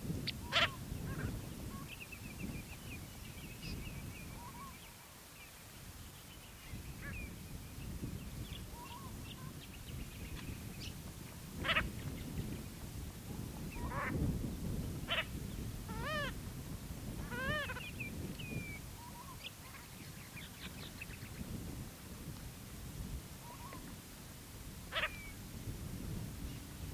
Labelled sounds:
Australian Tern (Gelochelidon macrotarsa)
- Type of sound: call